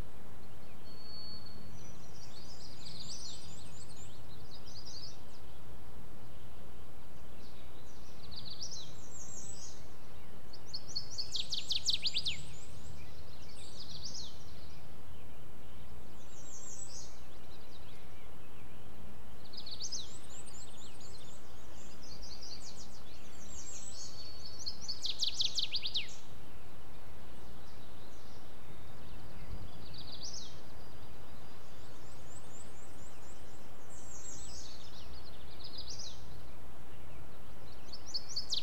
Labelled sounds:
Northern Waterthrush (Parkesia noveboracensis)
- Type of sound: song